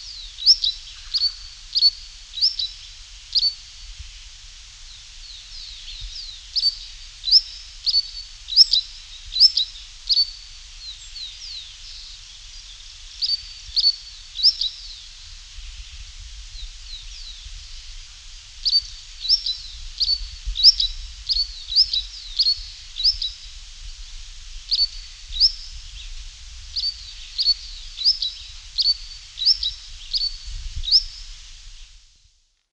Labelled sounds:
Patagonian Sierra Finch (Phrygilus patagonicus)
- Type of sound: song